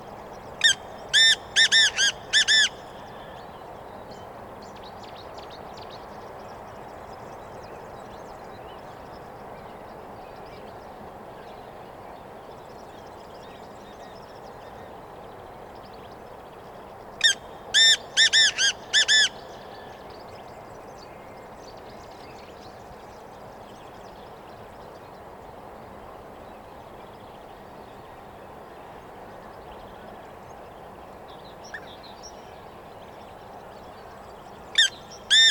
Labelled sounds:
Black Francolin (Francolinus francolinus)
- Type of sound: song
- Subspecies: francolinus
- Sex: male
- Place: Phassouri Reed Beds, Akrotiri Peninsula, Cyprus
- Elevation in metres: 0
- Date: 2013-02-24 07:06